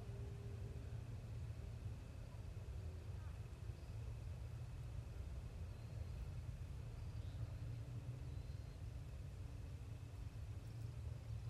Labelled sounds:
American Woodcock (Scolopax minor)